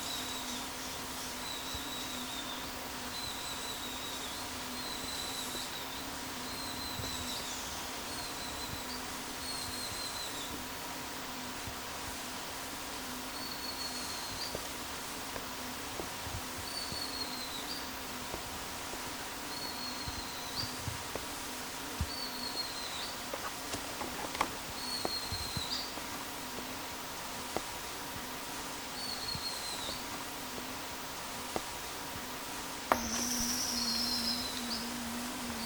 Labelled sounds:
Yellow-bellied Tyrannulet (Ornithion semiflavum)
- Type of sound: song